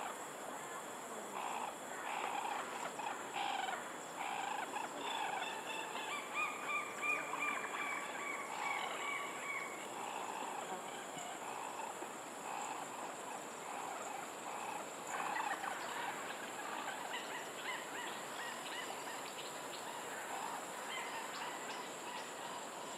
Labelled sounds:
African Jacana (Actophilornis africanus)
- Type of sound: call
- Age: adult
- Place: Cheringoma, Sofala, Mozambique
- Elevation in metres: 50
- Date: 2019-12-15 16:00
- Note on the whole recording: Several jacanas seen foraging and running around on water lily leaves on a large pan in mid summer